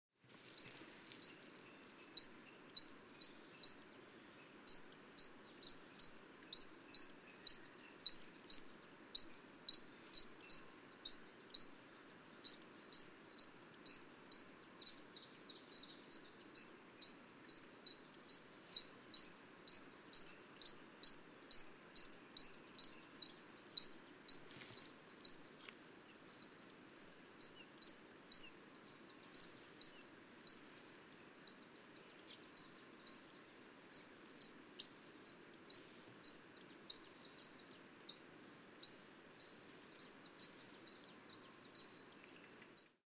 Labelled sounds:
Lemon-rumped Warbler (Phylloscopus chloronotus)
- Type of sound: call
- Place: Chopta, Kedarnath NP, Uttarakhand, India
- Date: 2019-04-18 05:45